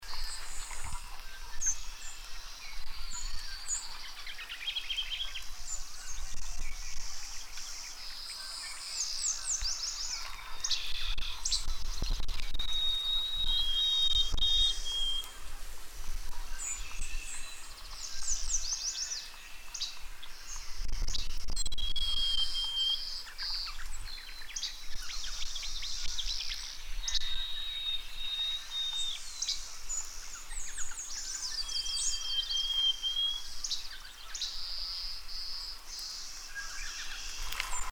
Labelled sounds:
Harris's Sparrow (Zonotrichia querula)
- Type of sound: call, song
- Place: 3 km south of Fishing Lake, Saskatchewan, Canada
- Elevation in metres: 550
- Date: 2013-05-18 08:20